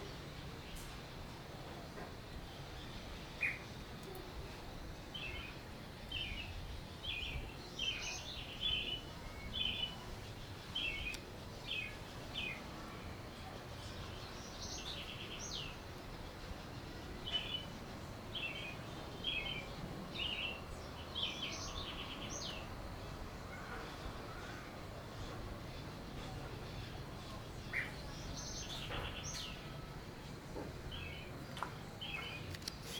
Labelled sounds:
Black-billed Thrush (Turdus ignobilis)
- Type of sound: song